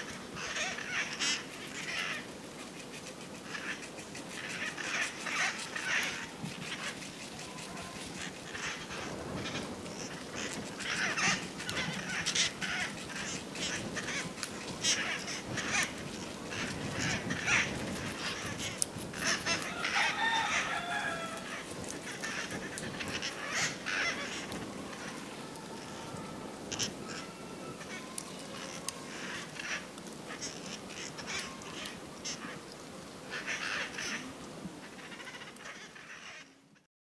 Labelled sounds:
Red-masked Parakeet (Psittacara erythrogenys)